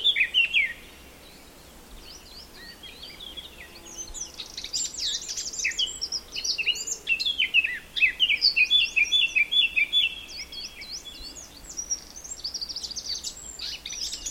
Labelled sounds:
Eurasian Blackcap (Sylvia atricapilla)
- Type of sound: song